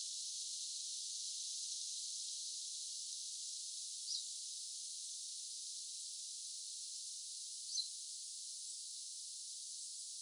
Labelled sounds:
Goldcrest (Regulus regulus)
- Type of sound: call